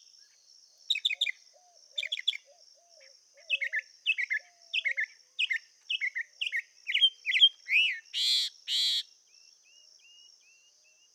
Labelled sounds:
Northern Mockingbird (Mimus polyglottos)